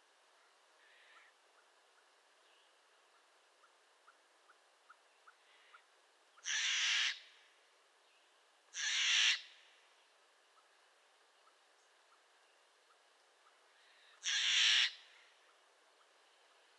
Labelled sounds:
Steller's Jay (Cyanocitta stelleri)
- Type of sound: call